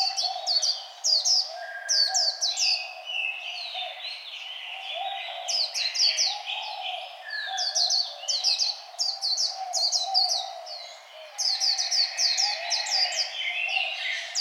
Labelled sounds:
Swinhoe's White-eye (Zosterops simplex)
- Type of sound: dawn song